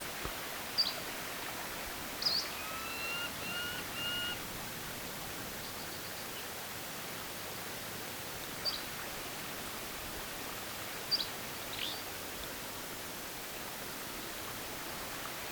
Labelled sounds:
American Dusky Flycatcher (Empidonax oberholseri)
- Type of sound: song
- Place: Bear Canyon, Pryor Mountains, Carbon County, Montana, United States
- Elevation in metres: 1600
- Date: 2017-05-20 09:07